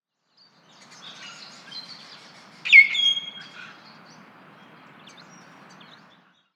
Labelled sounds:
Grey Shrikethrush (Colluricincla harmonica)
- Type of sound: call
- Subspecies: rufiventris
- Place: Cheynes Beach Caravan Park, Western Australia, Australia
- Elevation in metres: 30
- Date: 2017-07-26 07:30